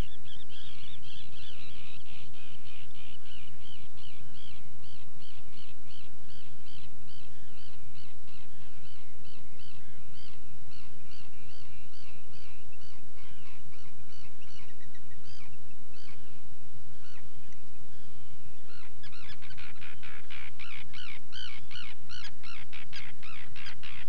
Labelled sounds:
Common Tern (Sterna hirundo)
- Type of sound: flight call